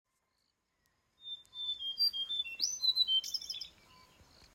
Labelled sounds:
Lesser Shortwing (Brachypteryx leucophris)
- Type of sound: song
- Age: adult
- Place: Nonggang Natural Reserve, Guangxi, China
- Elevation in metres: 240
- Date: 2021-02-25 11:00